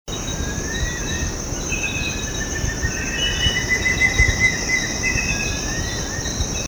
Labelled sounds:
Greyish Mourner (Rhytipterna simplex)
- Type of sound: song
- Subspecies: frederici
- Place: Sucumbíos: Garzacocha, Ecuador
- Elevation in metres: 190
- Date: 2007-10-06